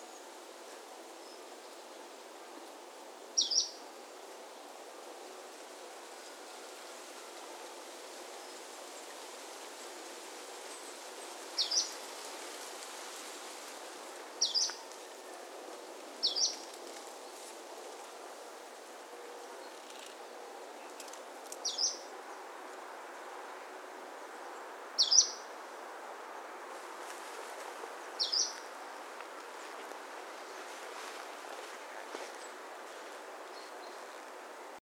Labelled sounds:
Hume's Leaf Warbler (Phylloscopus humei)
- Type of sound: call